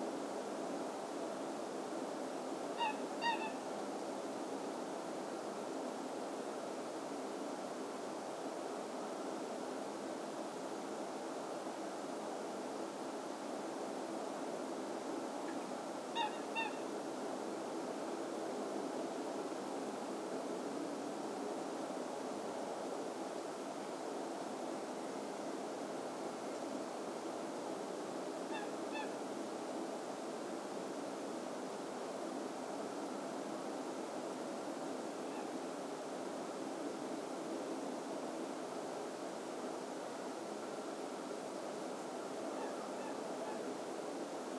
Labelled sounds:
Eurasian Coot (Fulica atra)